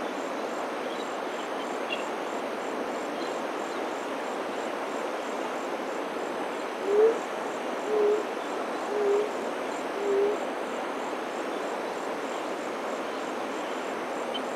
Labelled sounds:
Black-billed Coucal (Centropus bernsteini)
- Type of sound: song